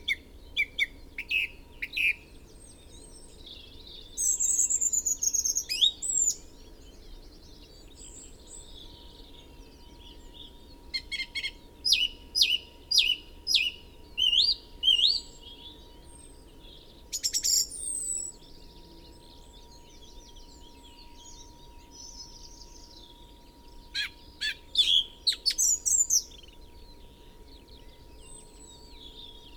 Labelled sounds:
Song Thrush (Turdus philomelos)
- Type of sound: song